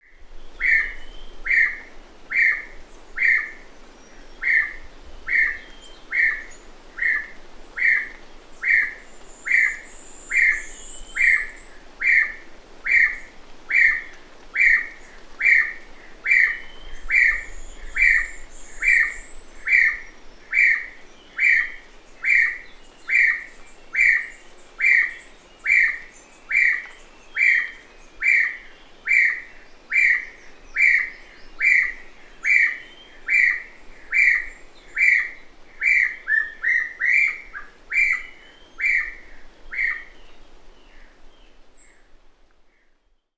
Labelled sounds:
Tawny-breasted Tinamou (Nothocercus julius)
- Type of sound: song
- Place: La Mesenia, Colombia
- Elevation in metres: 2600